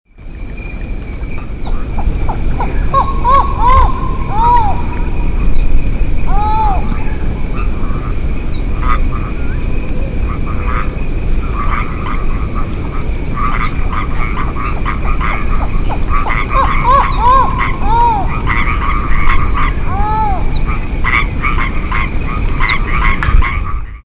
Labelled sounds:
Collared Forest Falcon (Micrastur semitorquatus)
- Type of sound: song
- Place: Estação Ecológica Juréia-Itatins, Peruíbe, São Paulo -SP, Brazil
- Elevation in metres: 10
- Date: 2008-11-06